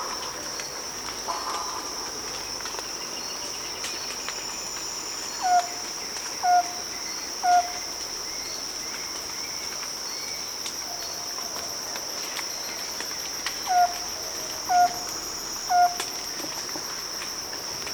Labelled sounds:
Amazonian Antpitta (Hylopezus berlepschi)
- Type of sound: song